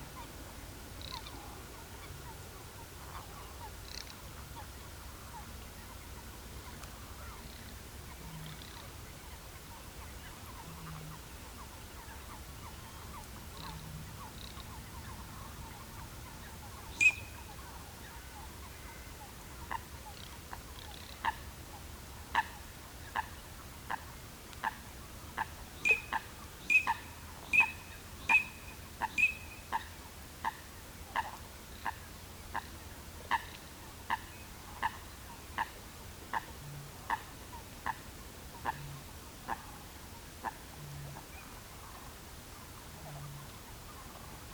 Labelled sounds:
Eurasian Teal (Anas crecca)
- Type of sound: flight call